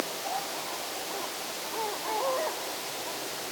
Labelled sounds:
Long-tailed Duck (Clangula hyemalis)
- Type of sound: nocturnal flight call
- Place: Tingsryd Municipality, Kronobergs län, Sweden
- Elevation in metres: 180
- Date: 2023-04-22 02:30